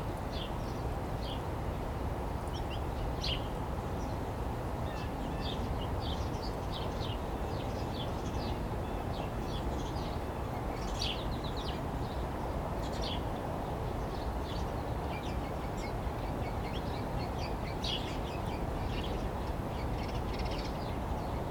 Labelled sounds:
White-breasted Nuthatch (Sitta carolinensis)